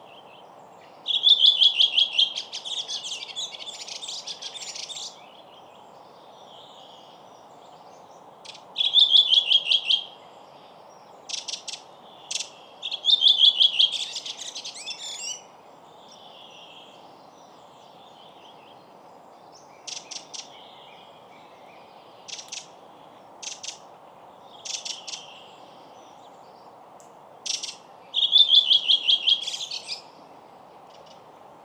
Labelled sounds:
Redwing (Turdus iliacus)
- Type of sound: alarm call, song
- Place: Stora Tuvan, Umeå, Västerbottens län, Sweden
- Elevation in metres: 0
- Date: 2017-05-03 10:30